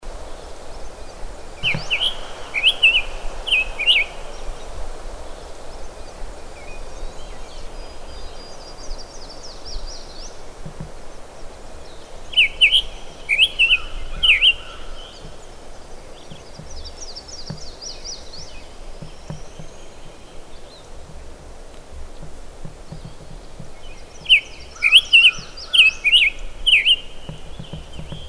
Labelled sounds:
Summer Tanager (Piranga rubra)
- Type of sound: song
- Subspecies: rubra
- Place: Talladega National Forest, Munford, Alabama, United States
- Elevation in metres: 300
- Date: 2009-05-09
- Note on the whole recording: Singing from an open area of pine with a few standing pines and thick underbrush